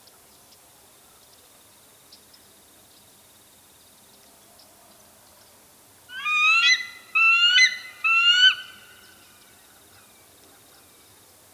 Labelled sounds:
Bald Eagle (Haliaeetus leucocephalus)